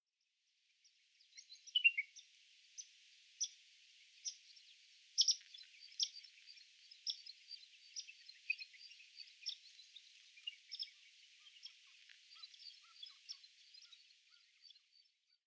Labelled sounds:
African Silverbill (Euodice cantans)
- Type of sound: call
- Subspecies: orientalis
- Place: Oman, Dhofar
- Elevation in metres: 50
- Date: 2019-02-23 07:19